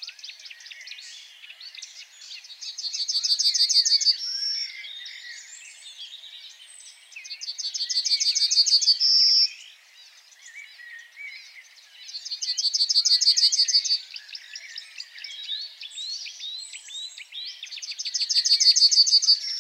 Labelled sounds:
Yellowhammer (Emberiza citrinella)
- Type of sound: song